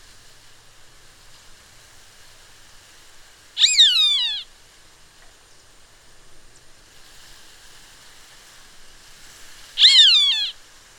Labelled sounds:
Roadside Hawk (Rupornis magnirostris)